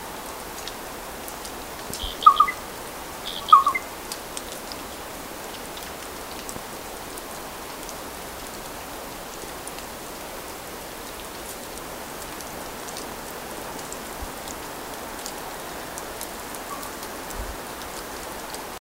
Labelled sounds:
Northern Raven (Corvus corax)
- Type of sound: call